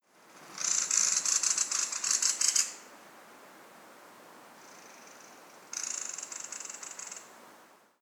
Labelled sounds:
Mistle Thrush (Turdus viscivorus)
- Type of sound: call
- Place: Pozantı, Adana, Turkey
- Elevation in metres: 1800
- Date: 2020-12-17 07:15
- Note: High-pass filtered (500Hz, 6dB). d-100 + em172 stereo clippy